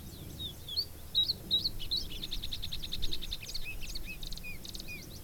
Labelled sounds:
Plumbeous Seedeater (Sporophila plumbea)
- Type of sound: song
- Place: Parque Nacional Serra da Canastra, São Roque de Minas, MG, Brazil
- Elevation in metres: 1100
- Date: 2017-01-24 05:00
- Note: Recorder: Songmeter SM2+ / Microphone: SMX-II / Amplified by factor 4.0 with Raven Pro 1.6 software. Data used in the recorder's undergraduate thesis. Universidade Federal do Rio Grande do Norte, Brazil. Part of the sound collection of the Laboratory of Bioacoustics (LaB), UFRN, Brazil